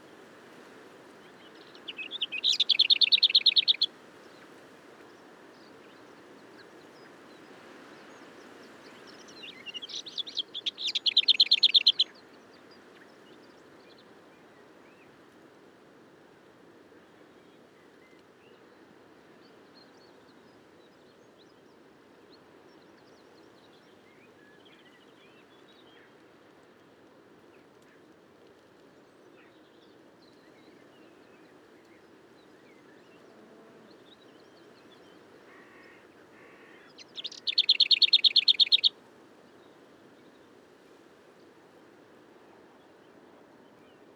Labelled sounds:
Lesser Whitethroat (Curruca curruca)
- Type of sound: song